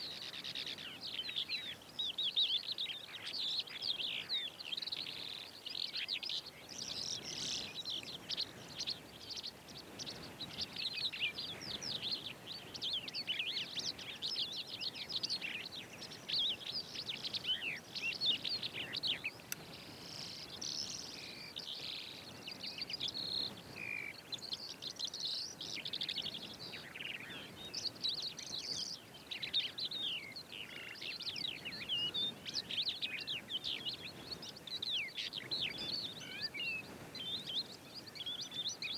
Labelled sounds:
Calandra Lark (Melanocorypha calandra)